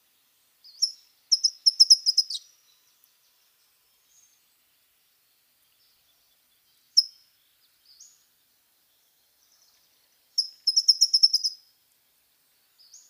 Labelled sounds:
California Towhee (Melozone crissalis)
- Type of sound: song